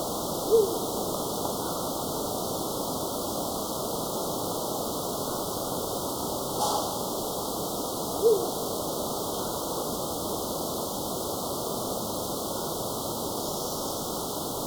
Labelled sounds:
African Wood Owl (Strix woodfordii)
- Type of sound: song